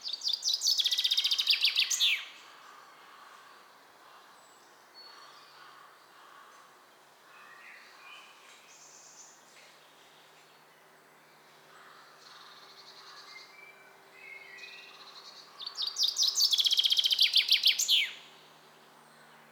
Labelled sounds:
Common Chaffinch (Fringilla coelebs)